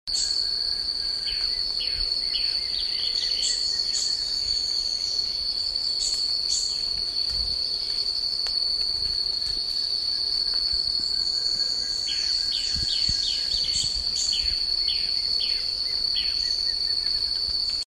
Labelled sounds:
Three-striped Flycatcher (Conopias trivirgatus)
- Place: PROCOSARA, PN San Rafael, Paraguay
- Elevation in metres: 200
- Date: 2007-01-29 06:23